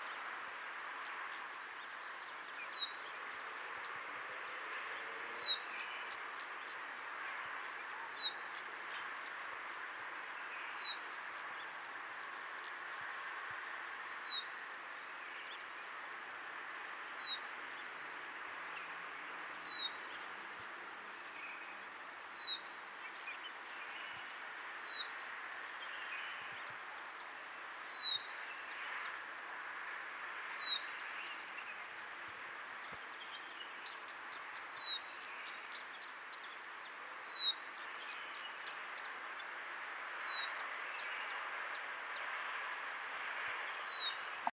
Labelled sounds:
Cinnamon-breasted Warbler (Euryptila subcinnamomea)
- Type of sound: song
- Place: Springbok (watertank trail), Northern Cape, South Africa
- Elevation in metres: 1000
- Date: 2017-09-13